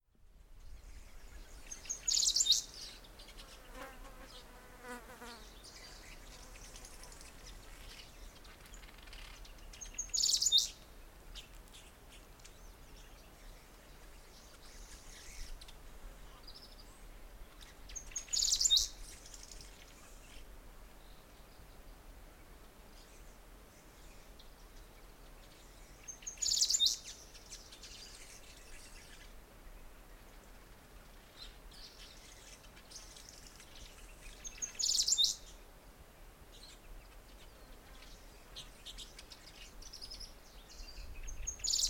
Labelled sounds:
Cinnamon-breasted Bunting (Emberiza tahapisi)
- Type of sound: song
- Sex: male
- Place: Ayn Hamran, Dhofar, Oman
- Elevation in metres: 90
- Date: 2018-11-30 13:00
- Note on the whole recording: Natural song of male singing at very close range; different individual from that featured in XC445325